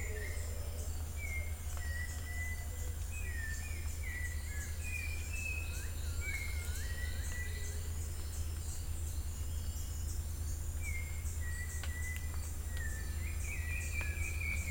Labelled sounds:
Yellow-backed Oriole (Icterus chrysater)
- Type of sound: song